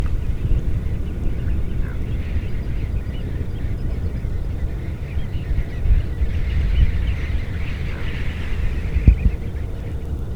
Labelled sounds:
Dunlin (Calidris alpina)
- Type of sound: call
- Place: Galloway, Atlantic County, New Jersey, United States
- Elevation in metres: 0
- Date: 2022-12-27 09:00